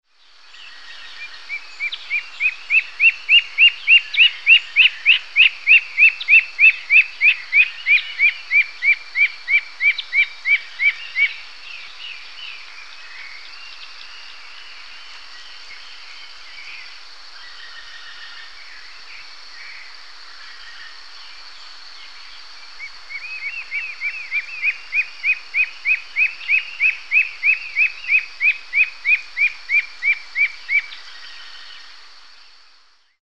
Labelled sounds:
Rusty-breasted Nunlet (Nonnula rubecula)
- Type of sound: song
- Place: PN Iguazu, Misiones, Argentina